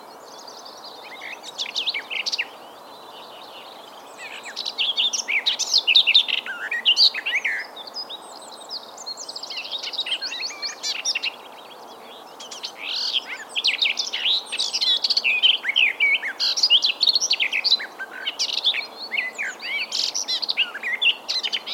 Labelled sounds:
Garden Warbler (Sylvia borin)
- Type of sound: song
- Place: Kalmthout, Antwerpen, Vlaanderen, Belgium
- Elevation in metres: 20
- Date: 2021-04-27 00:00